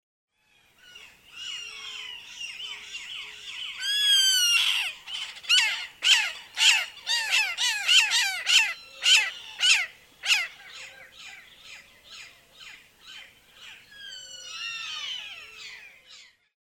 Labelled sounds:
Chimango Caracara (Milvago chimango)
- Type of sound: 'Song' in duet
- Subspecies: chimango
- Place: Estancia Las Vinchucas_Altona_Tapalque_Buenos Aires, Argentina
- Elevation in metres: 60
- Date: 2004-01-03